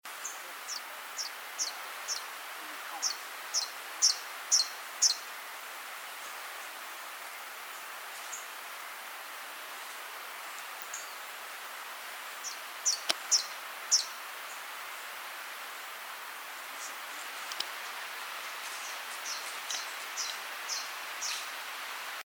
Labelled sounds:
Brown Violetear (Colibri delphinae)
- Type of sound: song
- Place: Parque Nacional Podocarpus, sector Rio Bombuscaro, Zamora-Chinchipe, Ecuador
- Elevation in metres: 1100
- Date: 2004-01-22 10:45
- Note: Natural song from a bird perched in dead branches around guard house near entrance